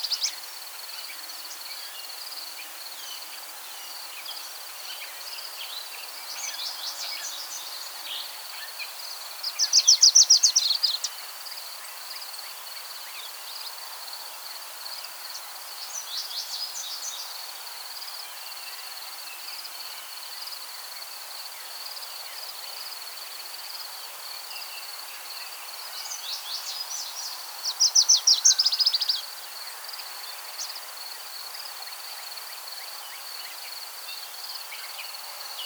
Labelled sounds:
Wilson's Warbler (Cardellina pusilla)